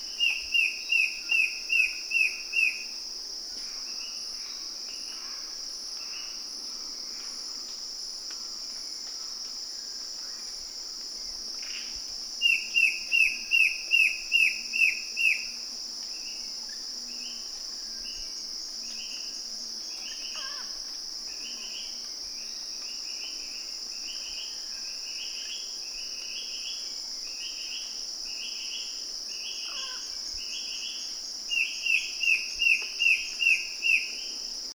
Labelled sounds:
Black-headed Antbird (Percnostola rufifrons)
- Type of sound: song